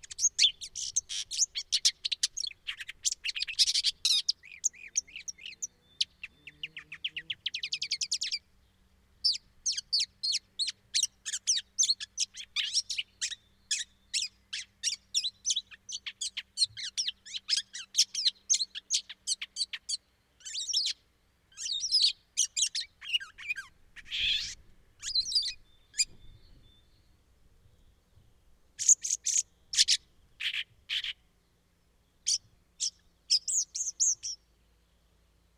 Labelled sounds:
Red-backed Shrike (Lanius collurio)
- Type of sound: song